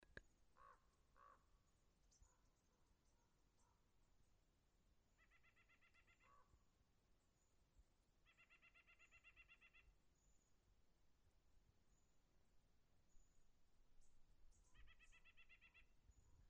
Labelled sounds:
White-breasted Nuthatch (Sitta carolinensis)
- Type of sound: alarm call, call
- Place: Sawmill Canyon (Huachuca Mountains), Cochise County, Arizona, United States
- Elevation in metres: 1900
- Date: 2017-03-10 16:00